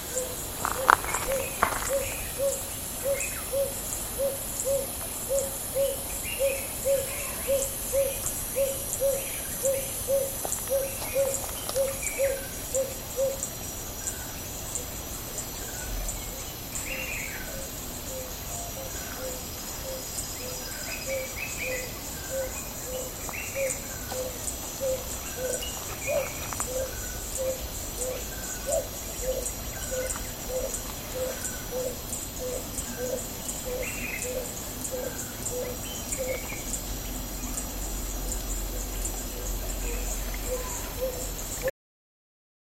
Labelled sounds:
Narina Trogon (Apaloderma narina)
- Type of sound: song